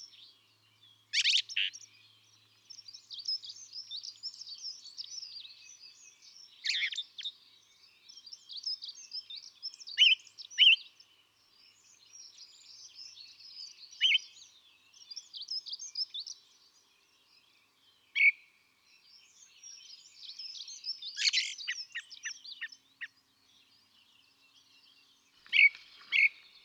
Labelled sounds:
Ring Ouzel (Turdus torquatus)